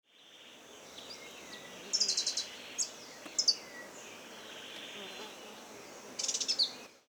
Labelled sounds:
Purple-banded Sunbird (Cinnyris bifasciatus)
- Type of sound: call
- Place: Lambwe Forest, Homa Bay County, Kenya
- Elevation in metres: 1300
- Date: 2020-03-07 14:00